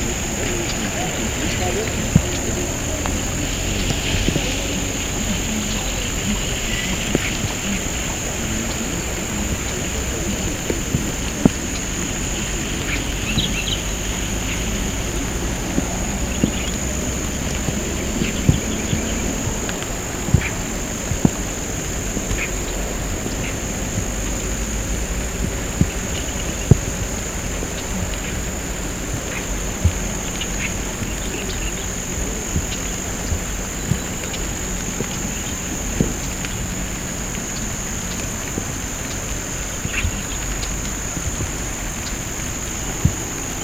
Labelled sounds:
Australian Reed Warbler (Acrocephalus australis)
- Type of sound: song